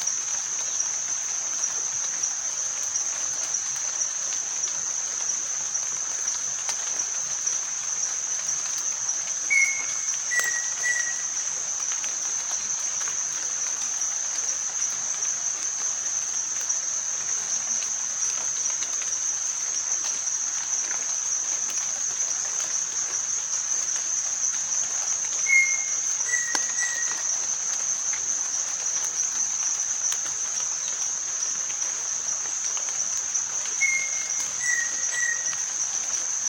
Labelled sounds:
Black-faced Antthrush (Formicarius analis)
- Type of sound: song